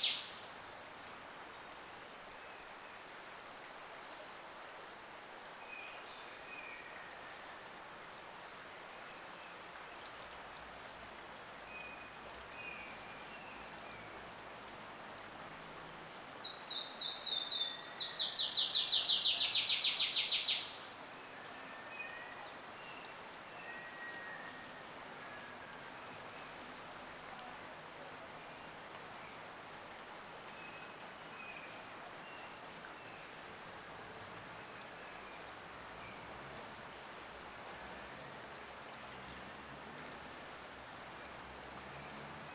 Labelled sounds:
Buff-rumped Warbler (Myiothlypis fulvicauda)
- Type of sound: song